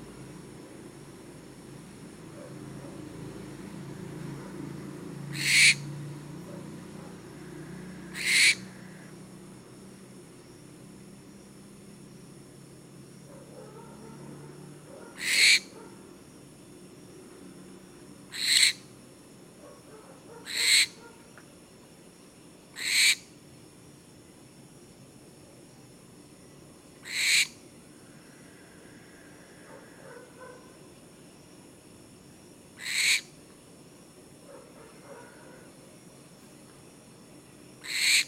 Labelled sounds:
American Barn Owl (Tyto furcata)